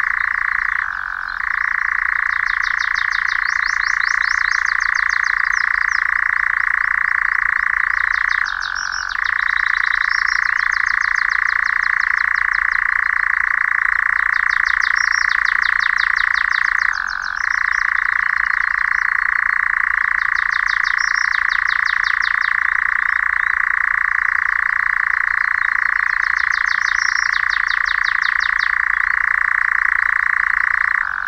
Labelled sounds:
European Nightjar (Caprimulgus europaeus)
- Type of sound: song